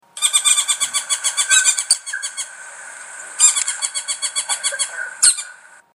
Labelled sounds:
North Island Saddleback (Philesturnus rufusater)
- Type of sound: call
- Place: Tiritiri Matangi Island, New Zealand
- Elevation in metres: 60
- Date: 2012-11-19 11:00
- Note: Two birds calling in a tree